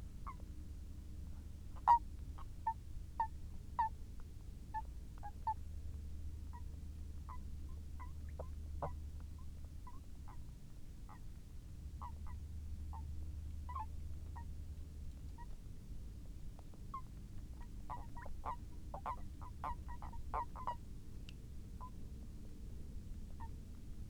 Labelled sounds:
Common Toad (Bufo bufo)
- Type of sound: advertisement call